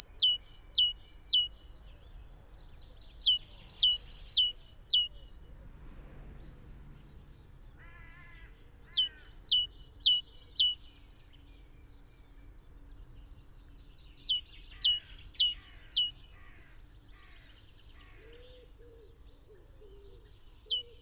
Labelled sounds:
Great Tit (Parus major)
- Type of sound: song
- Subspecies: newtoni
- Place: Ryedale District (near Helperthorpe), North Yorkshire, England, United Kingdom
- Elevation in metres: 80
- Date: 2018-03-14 05:10